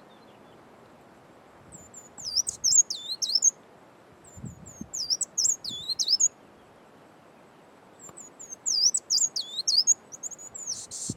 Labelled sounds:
Fairy Flycatcher (Stenostira scita)
- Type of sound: song